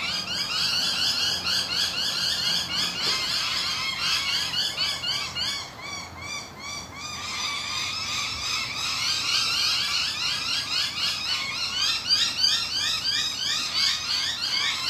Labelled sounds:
Noisy Miner (Manorina melanocephala)
- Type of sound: alarm call